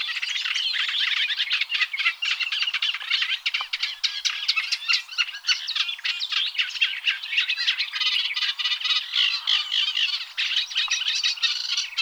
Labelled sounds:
Eurasian Reed Warbler (Acrocephalus scirpaceus)
- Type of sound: song